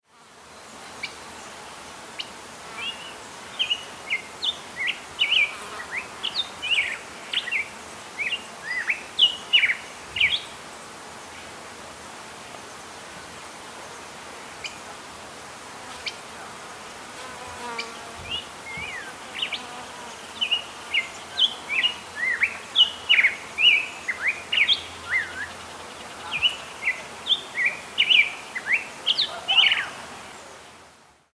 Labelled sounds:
Black-headed Grosbeak (Pheucticus melanocephalus)
- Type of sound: call, song
- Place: Diablo Foohills RP, Walnut Creek, Contra Costa County, California, United States
- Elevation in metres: 130
- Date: 2020-05-07 17:30